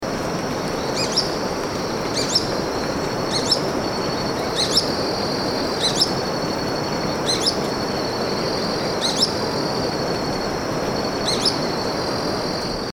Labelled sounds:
Golden-crowned Flycatcher (Myiodynastes chrysocephalus)
- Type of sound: call, song
- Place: Miguelito Pipeline Rd., Cochabamba dept., Bolivia
- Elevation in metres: 1700
- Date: 2019-03-16 07:33